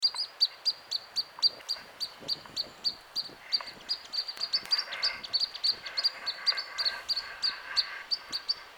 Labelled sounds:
Pygmy Nuthatch (Sitta pygmaea)
- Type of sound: call
- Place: Mt Pinos, Ventura County, California, United States
- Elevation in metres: 2700
- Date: 2015-05-05 13:20